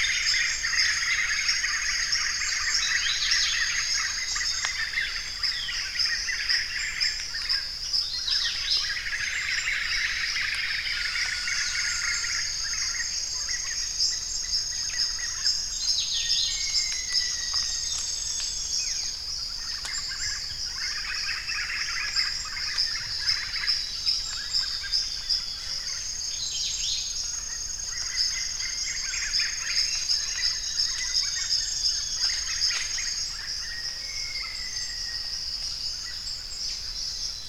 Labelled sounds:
White-fronted Nunbird (Monasa morphoeus)